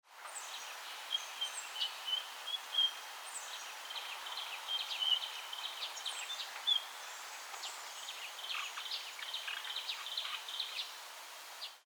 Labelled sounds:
White-starred Robin (Pogonocichla stellata)
- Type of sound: song
- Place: Echuya Central Forest Reserve, Kabale, Western Region, Uganda
- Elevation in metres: 2400
- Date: 2015-02-25 08:50
- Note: Same individual as in XC234741. Habitat: primary montane forest